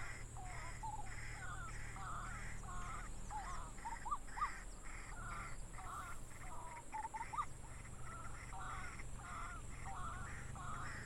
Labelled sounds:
White-breasted Waterhen (Amaurornis phoenicurus)